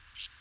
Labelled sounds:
Dickcissel (Spiza americana)
- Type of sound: flight call
- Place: Iztapalapa (near Ciudad de México), Ciudad de México, Mexico
- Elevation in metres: 2200
- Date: 2020-09-07 08:30